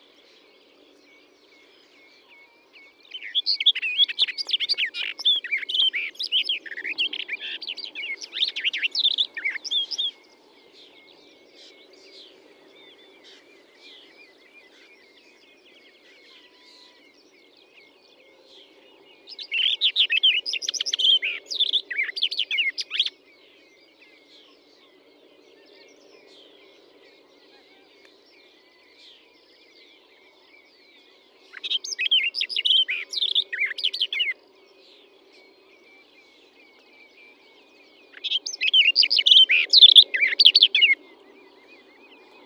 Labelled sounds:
Barred Warbler (Curruca nisoria)